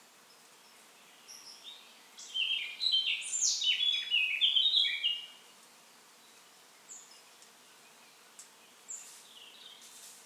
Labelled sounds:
Eurasian Blackcap (Sylvia atricapilla)
- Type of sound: song